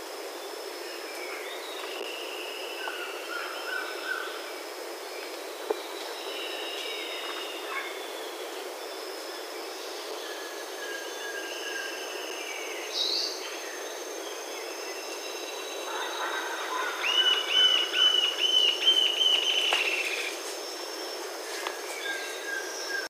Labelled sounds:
Rufous-tailed Jacamar (Galbula ruficauda)
- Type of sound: song